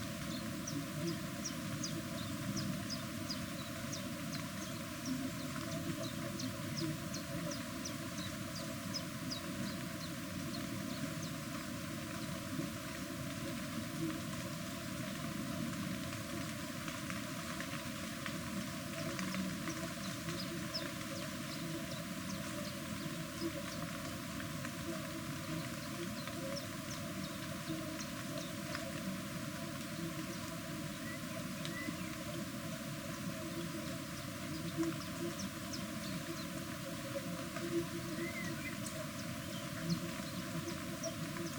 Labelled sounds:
Common Blackbird (Turdus merula)